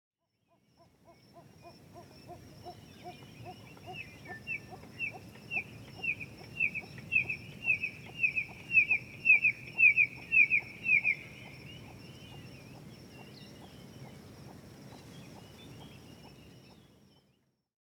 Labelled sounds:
Red-crested Korhaan (Lophotis ruficrista)
- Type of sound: song
- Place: Manyeleti Game Reserve, South Africa
- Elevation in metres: 360
- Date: 2023-09-01 06:30